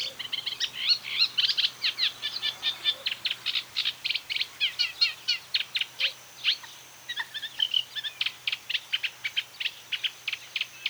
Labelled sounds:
Eurasian Reed Warbler (Acrocephalus scirpaceus)
- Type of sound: song